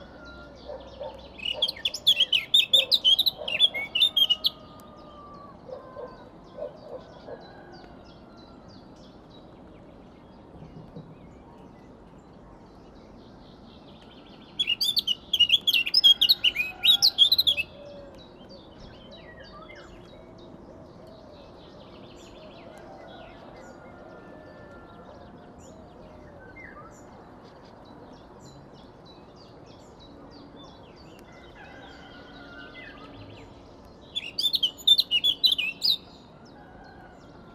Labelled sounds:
Eurasian Blackcap (Sylvia atricapilla)
- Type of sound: song
- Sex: male
- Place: Mykolaivs'kyi district, Lviv Oblast, Ukraine
- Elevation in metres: 260
- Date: 2021-05-23 09:30